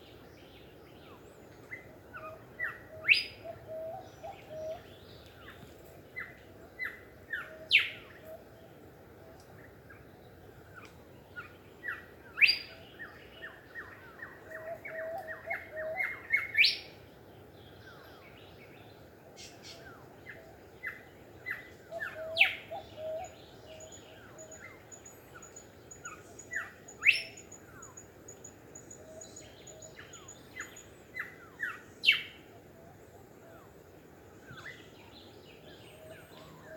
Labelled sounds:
Mangrove Golden Whistler (Pachycephala melanura)
- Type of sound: dawn song